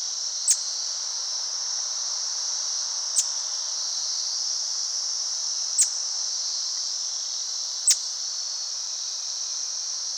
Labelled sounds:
Scaly-breasted Cupwing (Pnoepyga albiventer)
- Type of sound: call